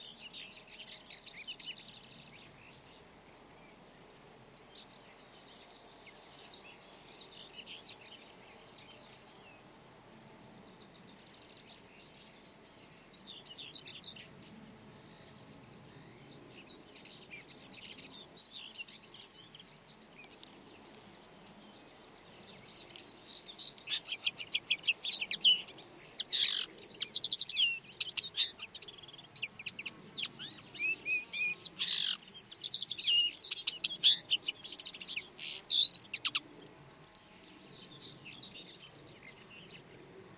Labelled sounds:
Red-backed Shrike (Lanius collurio)